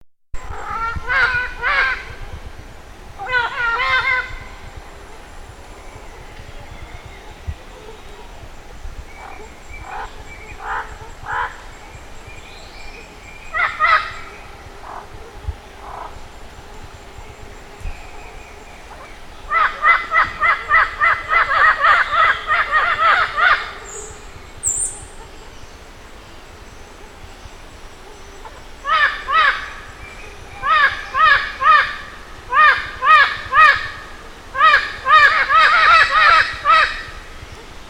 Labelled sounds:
Festive Amazon (Amazona festiva)
- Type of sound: call
- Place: Novo Airão, Amazonas, Brazil
- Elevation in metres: 30
- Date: 2017-01-22 07:00